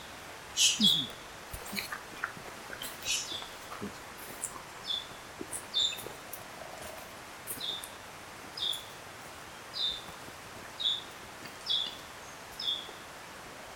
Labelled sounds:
Azure-hooded Jay (Cyanolyca cucullata)
- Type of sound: call
- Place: Bosque de Paz Biological Reserve, Costa Rica
- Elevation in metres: 1500
- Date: 2019-03-11 09:30